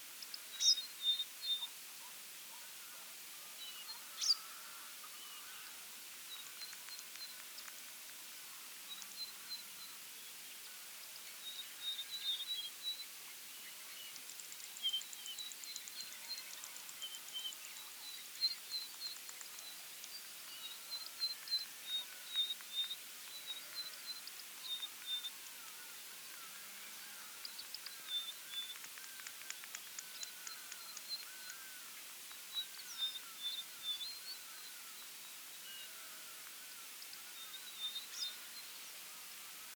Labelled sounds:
Wing-snapping Cisticola (Cisticola ayresii)
- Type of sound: song